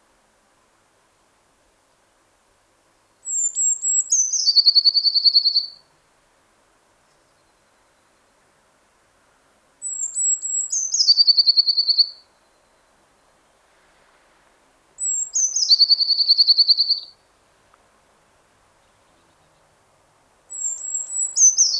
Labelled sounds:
Eurasian Blue Tit (Cyanistes caeruleus)
- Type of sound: song